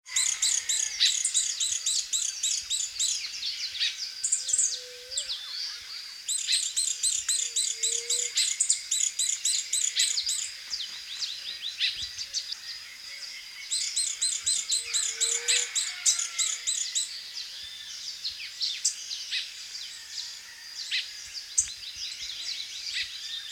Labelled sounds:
Shining-green Hummingbird (Chrysuronia goudoti)
- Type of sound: song
- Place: Mana Dulce, Cundinamarca, Colombia
- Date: 2010-01-05 06:40
- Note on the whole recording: 90% ID certainty (or Red-billed Emerald??)